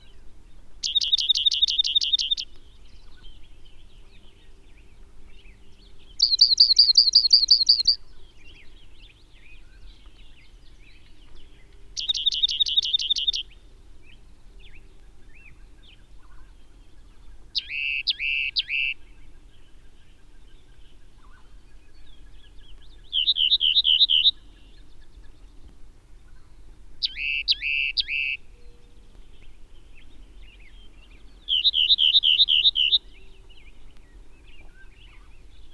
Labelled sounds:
Rock Wren (Salpinctes obsoletus)
- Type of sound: song